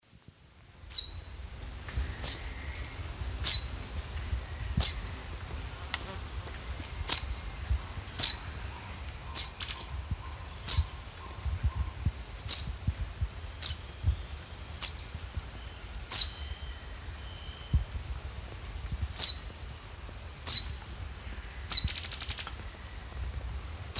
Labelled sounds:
Scarlet-and-white Tanager (Chrysothlypis salmoni)
- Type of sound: duet
- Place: Esmeraldas: right bank Rio Santiago, above Estero Pote 7 km E Playa de Oro, Ecuador
- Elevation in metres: 250
- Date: 2000-01-09